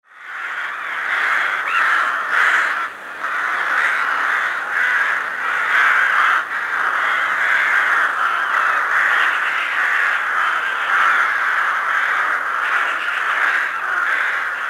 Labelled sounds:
Rook (Corvus frugilegus)
- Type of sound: call
- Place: Khiva, Uzbekistan
- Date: 2006-05-13